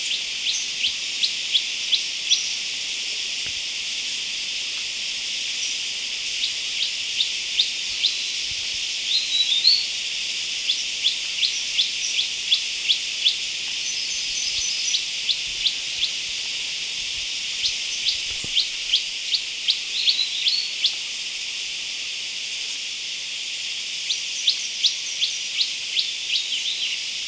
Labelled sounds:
Clicking Shrike-babbler (Pteruthius intermedius)
- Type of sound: song
- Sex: male
- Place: Mount Lang Biang, Lạc Dương, Lâm Đồng, Vietnam
- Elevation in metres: 2000
- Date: 2018-03-29 10:00
- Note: One male in middle storey of broadleaf forest along summit trail